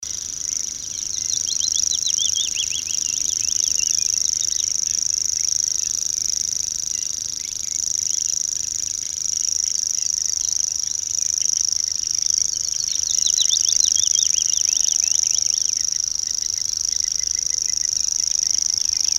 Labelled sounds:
Common Grasshopper Warbler (Locustella naevia)
- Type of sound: song
- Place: Houghton Regis, Central Bedfordshire, England, United Kingdom
- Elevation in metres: 130
- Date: 2003-05-18 05:30